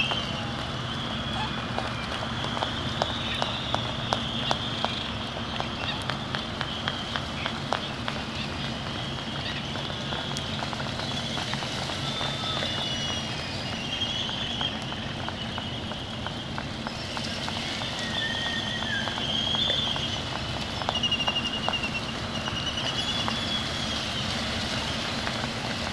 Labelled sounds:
Laysan Albatross (Phoebastria immutabilis)